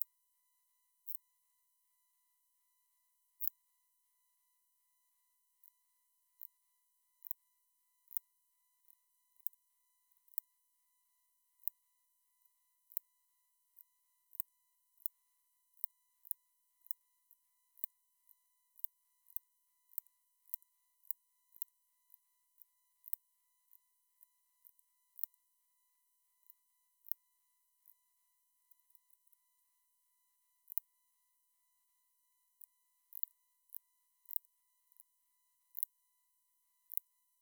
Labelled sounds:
Mediterranean Katydid (Phaneroptera nana)